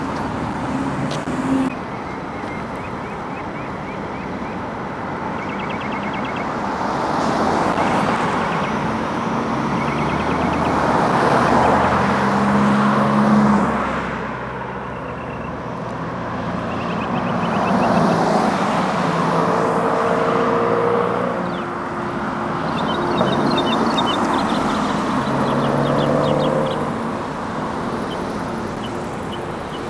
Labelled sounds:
Northern Mockingbird (Mimus polyglottos)
- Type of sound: song
- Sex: male
- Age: adult
- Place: Saint-Martin / Le Corbusier (near Laval), Laval, Québec, Canada
- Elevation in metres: 40
- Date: 2024-04-14 13:00
- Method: in the hand
- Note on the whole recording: Presence known for several years, parking lot of the Laval shopping center, urban boulevard dense automobile traffic on Le Corbusier. Heard from the other side of the boulevard